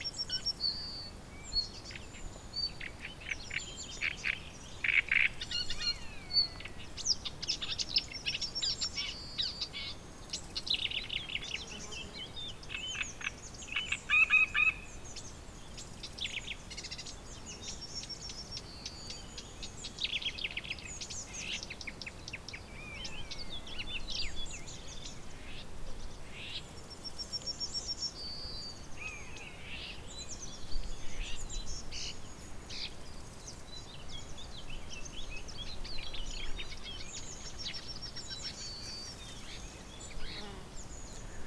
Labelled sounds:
Marsh Warbler (Acrocephalus palustris)
- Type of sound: song